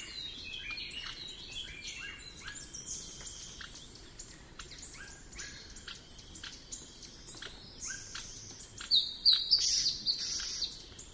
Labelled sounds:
Streak-headed Antbird (Drymophila striaticeps)
- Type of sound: song